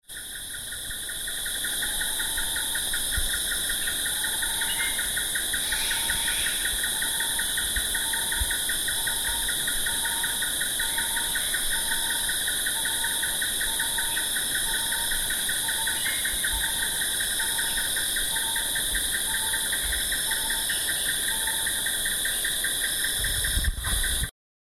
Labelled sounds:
Bornean Barbet (Psilopogon eximius)
- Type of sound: call
- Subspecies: eximius
- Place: Mahua Waterfall, Tambunan, Sabah, Malaysia
- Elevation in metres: 1400
- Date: 2013-11-24 13:00